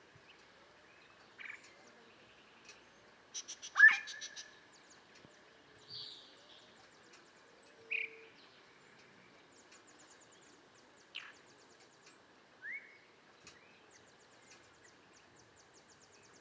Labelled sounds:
Elegant Quail (Callipepla douglasii)
- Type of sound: song